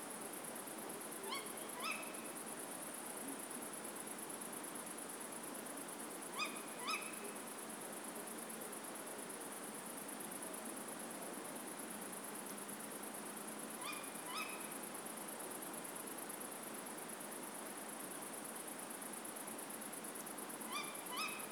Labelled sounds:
Tawny Owl (Strix aluco)
- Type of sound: call